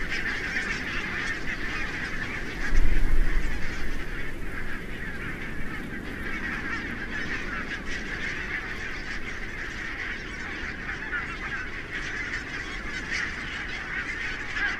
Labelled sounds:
Barnacle Goose (Branta leucopsis)